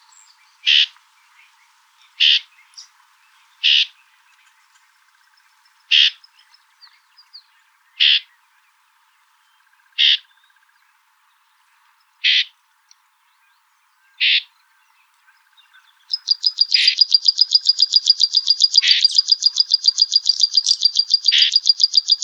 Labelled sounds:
Common Whitethroat (Curruca communis)
- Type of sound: alarm call
- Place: Ventersdorp, Southern DC, North West, South Africa
- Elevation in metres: 1400
- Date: 2018-12-11 05:30
- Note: Noise reduced